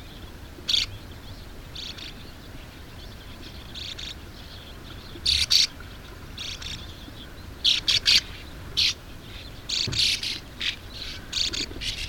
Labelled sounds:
Sand Martin (Riparia riparia)